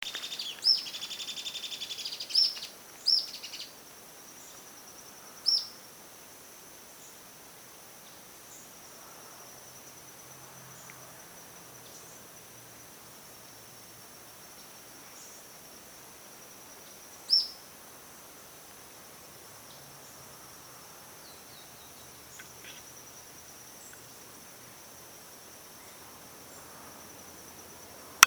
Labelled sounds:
Grey Elaenia (Myiopagis caniceps)
- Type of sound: song
- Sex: female, male
- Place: Parque Ecologico Quedas do Rio Bonito, Lavras, Minas Gerais, Brazil
- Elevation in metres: 1100
- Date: 2013-03-31 12:30